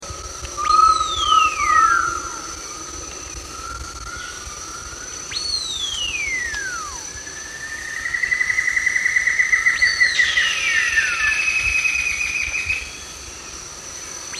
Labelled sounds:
Wattled Curassow (Crax globulosa)
- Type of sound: call
- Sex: male
- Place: Río Negro, Beni, Beni, Bolivia
- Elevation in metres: 150
- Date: 2001-08-26 6:50
- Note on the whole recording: After rebound playback (meaning: after playback of song from the same individual, which itself was recorded after playback). Bird was about 20m away and 10m up a tree. Along a small stream in Varzea forest 10 km east of Rio Beni